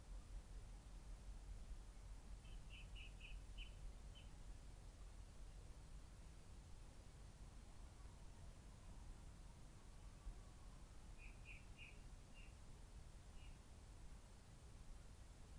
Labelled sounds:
Water Rail (Rallus aquaticus)
- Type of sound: nocturnal flight call
- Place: Great Britain (near Ulverston), Cumbria, England, United Kingdom
- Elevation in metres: 20
- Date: 2020-05-21 02:04
- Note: Chipping call, 8 seconds removed between call bursts. Noise Reduction applied